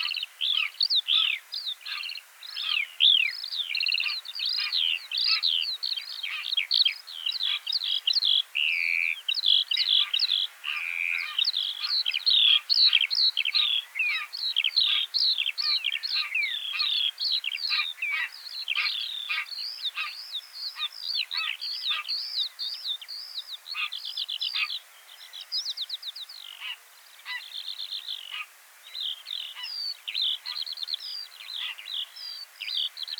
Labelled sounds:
Eurasian Skylark (Alauda arvensis)
- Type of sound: song